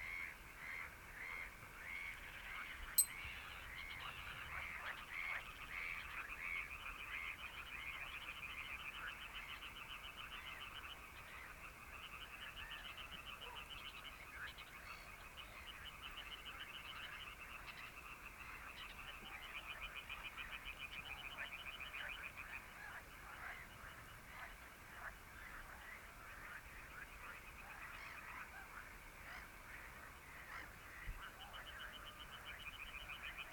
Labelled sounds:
Black-headed Gull (Chroicocephalus ridibundus)
- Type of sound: call